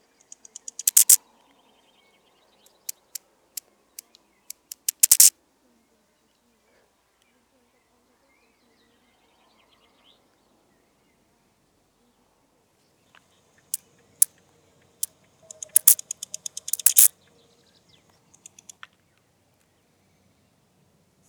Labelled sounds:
Arcyptera brevipennis
- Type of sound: calling song
- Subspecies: vicheti
- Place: Arrondissement de Lodève (near Aumelas), Hérault, Occitanie, France
- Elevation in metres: 300
- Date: 2023-05-28 16:00